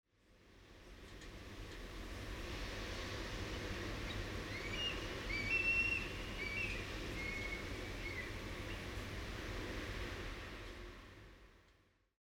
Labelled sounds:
Eurasian Stone-curlew (Burhinus oedicnemus)
- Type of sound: nocturnal flight call
- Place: Premià de Mar, Spain
- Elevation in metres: 0
- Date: 2022-04-08 03:00